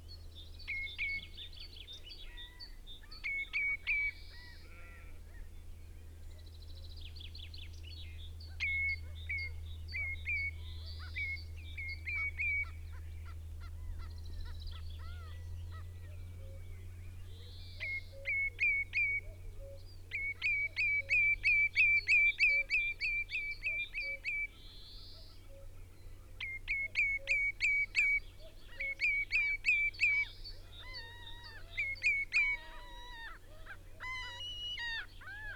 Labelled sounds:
Common Redshank (Tringa totanus)
- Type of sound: call